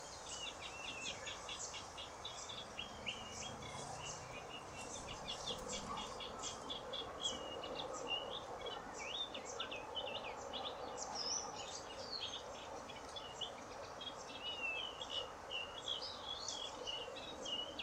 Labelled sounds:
Eurasian Reed Warbler (Acrocephalus scirpaceus)
- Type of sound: song
- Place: Estuário do Âncora, Caminha, Viana do Castelo, Portugal
- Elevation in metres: 0
- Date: 2024-03-23 12:31